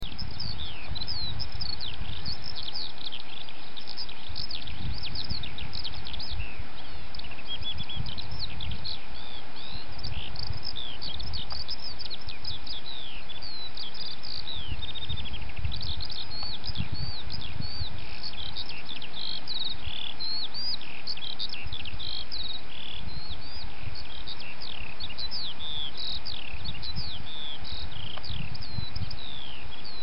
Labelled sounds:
Eurasian Skylark (Alauda arvensis)
- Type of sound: song
- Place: Katiki Point, Otago, New Zealand
- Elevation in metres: 20
- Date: 2004-11-21